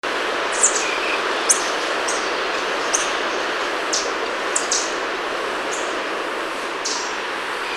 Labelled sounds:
Paradise Tanager (Tangara chilensis)
- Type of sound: call
- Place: Villa Carmen Research Station, Peru
- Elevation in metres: 500
- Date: 2018-05-25 07:53
- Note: Two birds somewhat separated from a mixed flock